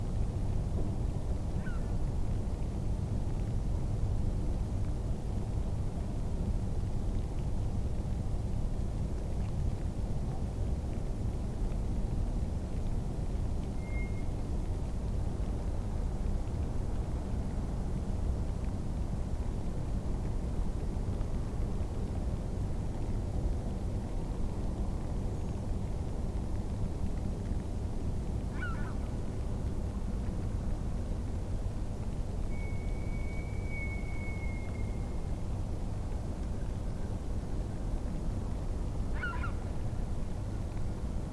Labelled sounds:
Greater White-fronted Goose (Anser albifrons)
- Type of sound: nocturnal flight call
- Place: Fléron, Liège, Wallonie, Belgium
- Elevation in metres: 200